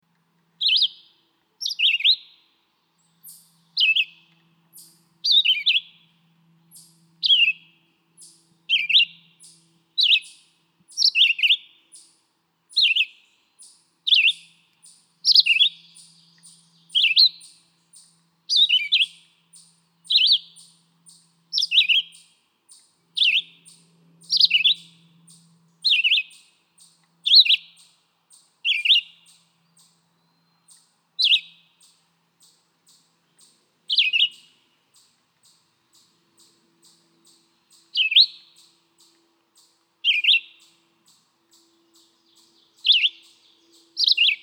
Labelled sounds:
Red-eyed Vireo (Vireo olivaceus)
- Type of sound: song
- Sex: male
- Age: adult
- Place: Lancy Brook Wetlands Brookline / Mason, Hillsborough County, New Hampshire, United States
- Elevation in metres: 110
- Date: 2020-05-30 07:30
- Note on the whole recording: Chipmunks in the background